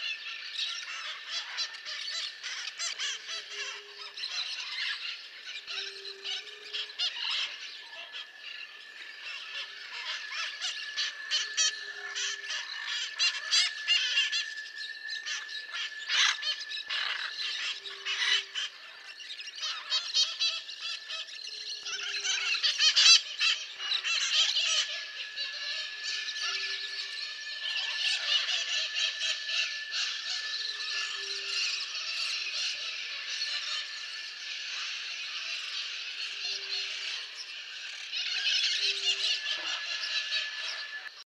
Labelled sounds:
Mitred Parakeet (Psittacara mitratus)
- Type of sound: call